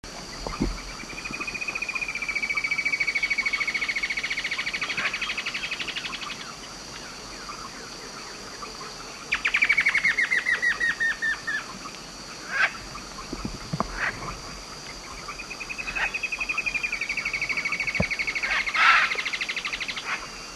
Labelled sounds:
Straight-billed Woodcreeper (Dendroplex picus)
- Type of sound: song
- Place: General location in Beni Department, Bolivia
- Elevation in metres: 125
- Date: 1999-07-27